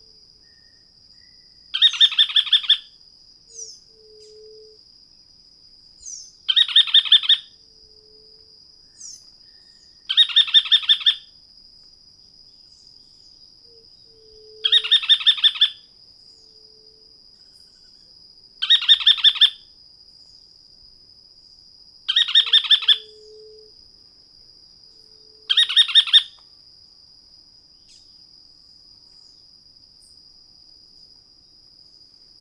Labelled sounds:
White-eyed Foliage-gleaner (Automolus leucophthalmus)